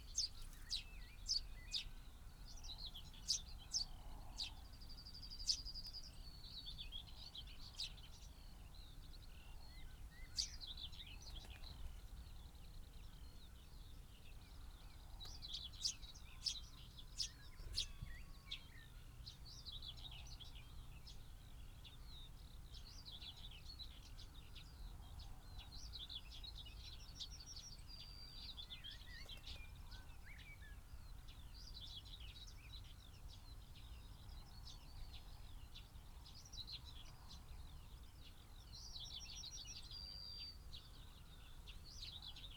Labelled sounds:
Common Whitethroat (Curruca communis)
- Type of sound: song